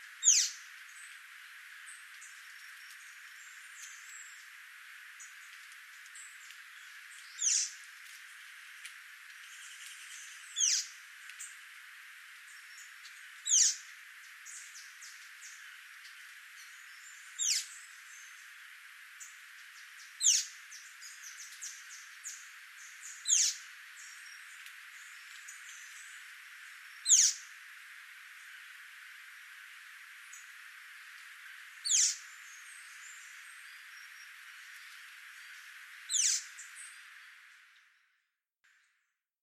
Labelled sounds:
Slaty Antwren (Myrmotherula schisticolor)
- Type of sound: call
- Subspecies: schisticolor
- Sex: female
- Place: Un Poco del Choco, Pichincha, Ecuador
- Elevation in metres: 1000
- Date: 2015-02-17 09:00